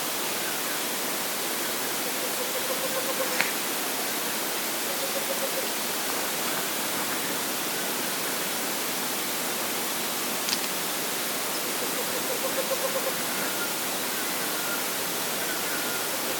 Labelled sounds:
Western Screech Owl (Megascops kennicottii)
- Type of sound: call
- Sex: female, male
- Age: adult
- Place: Rubio Canyon, Altadena, San Gabriel Mountains, Los Angeles County, California, United States
- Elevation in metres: 550
- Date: 2020-03-30 19:38
- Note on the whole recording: Monotonic male calls that do not accelerate at first, but then they transition into a form of bouncing ball calls. The latter half of the recording also contains brief, downward-slurring whinnies that are female solicitation calls. At about 2:40, the solicitation calls and male calls rapidly overlap, so the birds may have mated, or perhaps the male gave the female some food. Habitat: canyon floor with canyon live oak, California bay, and chaparral. The time was about 30 minutes after local sunset. Equipment: Sony PCM-M10 recorder and a Senneiser ME67 microphone. Edits to the file trimmed at both ends and normalized to -3 dB